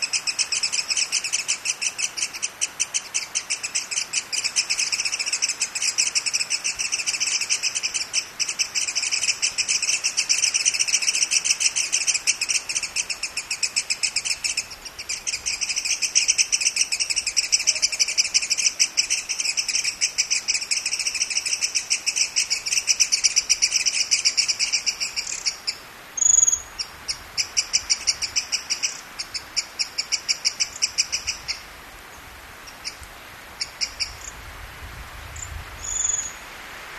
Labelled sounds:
Black-headed Sibia (Heterophasia desgodinsi)
- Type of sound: call